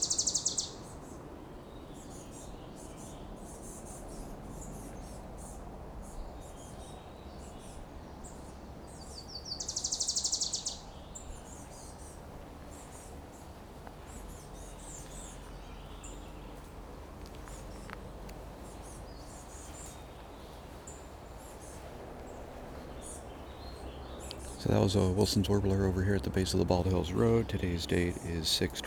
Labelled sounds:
Wilson's Warbler (Cardellina pusilla)
- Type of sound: song